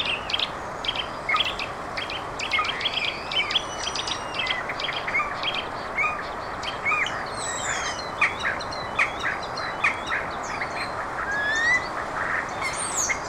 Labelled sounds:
Common Starling (Sturnus vulgaris)
- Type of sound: song